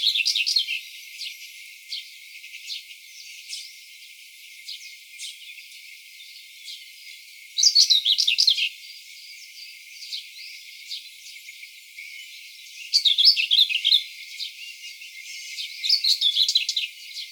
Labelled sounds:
Common Whitethroat (Curruca communis)
- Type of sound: song